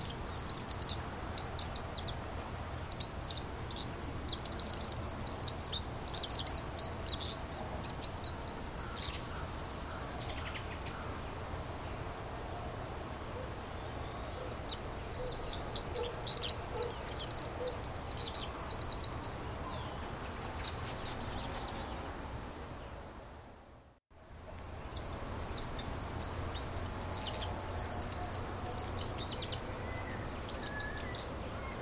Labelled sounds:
Eurasian Wren (Troglodytes troglodytes)
- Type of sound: song